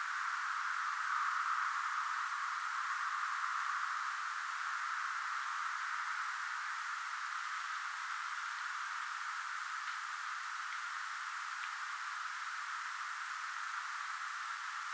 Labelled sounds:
Tawny Owl (Strix aluco)
- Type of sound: call